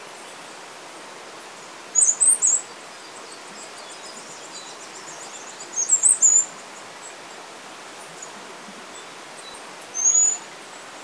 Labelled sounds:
Wrenthrush (Zeledonia coronata)
- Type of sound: call
- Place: Copey, Dota, San Jose - Paraiso Quetzal Lodge, Cerro de Muerte Highlands, Costa Rica
- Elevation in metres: 2300
- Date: 2019-07-23 06:00
- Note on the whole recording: Adult followed by a juvenile, foraging in a dense thicket close to a stream